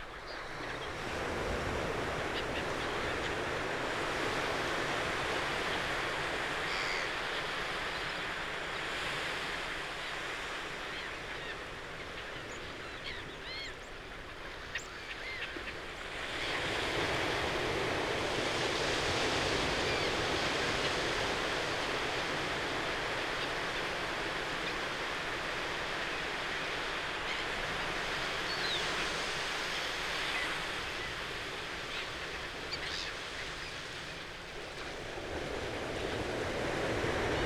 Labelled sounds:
Black-headed Gull (Chroicocephalus ridibundus)
- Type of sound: call